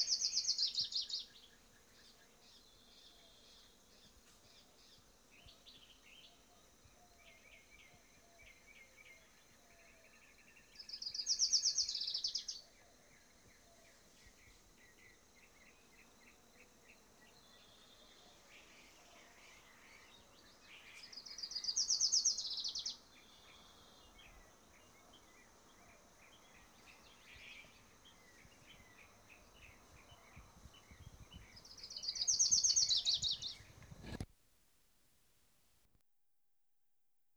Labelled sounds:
Lucy's Warbler (Leiothlypis luciae)
- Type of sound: song